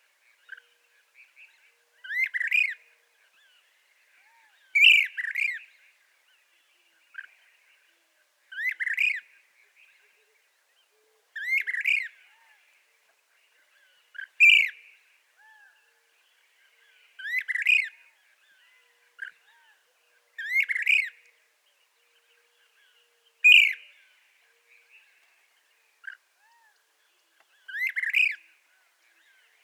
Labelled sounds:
Brown-crested Flycatcher (Myiarchus tyrannulus)
- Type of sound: dawn song